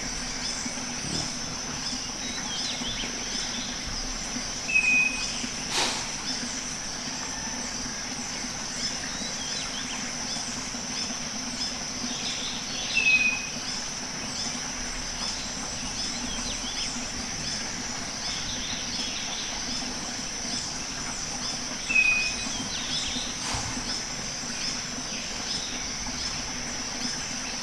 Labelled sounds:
Southern Nightingale-Wren (Microcerculus marginatus)
- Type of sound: song